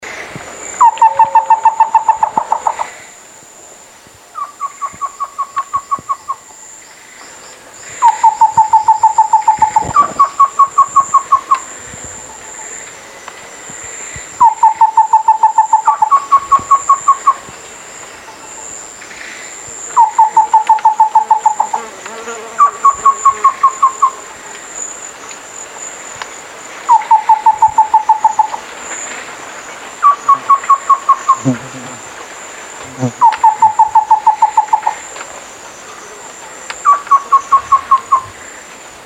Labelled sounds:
Cocha Antshrike (Thamnophilus praecox)
- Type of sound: duet, song
- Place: Orellana: Wantime, Río Shiripuno, Quehueiriono, Dayuma, Ecuador
- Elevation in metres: 250
- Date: 1995-03-08